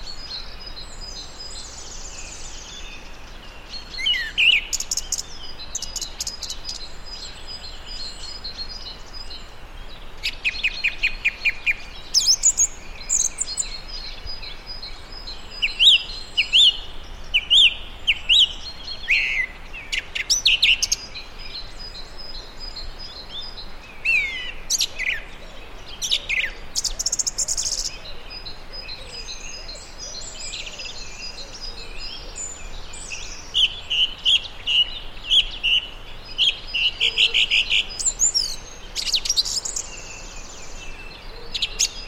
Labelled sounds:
Song Thrush (Turdus philomelos)
- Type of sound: song